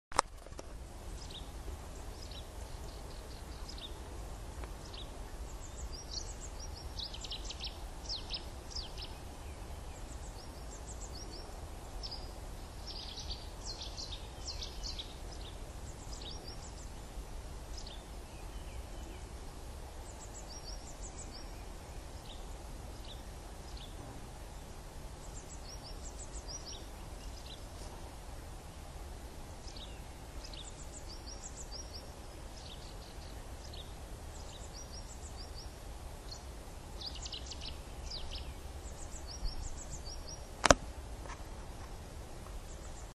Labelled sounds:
Cetti's Warbler (Cettia cetti)
- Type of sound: call, song
- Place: Acquaviva delle fonti, Città Metropolitana di Bari, Puglia, Italy
- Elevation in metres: 260
- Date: 2017-03-05 16:30